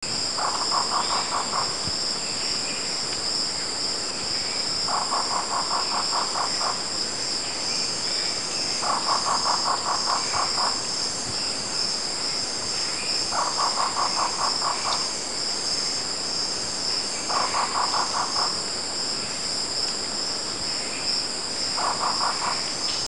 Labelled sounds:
Black-tailed Trogon (Trogon melanurus)
- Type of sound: call
- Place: Rio Serjali - RC Amarakaeri (Madre de Dios), Peru
- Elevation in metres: 420
- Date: 2008-04-23 10:00